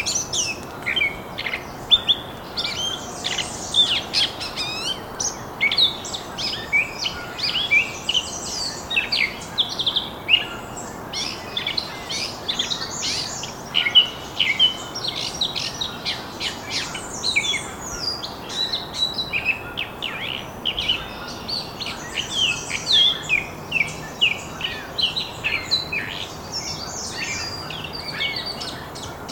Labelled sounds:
Grey Catbird (Dumetella carolinensis)
- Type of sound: song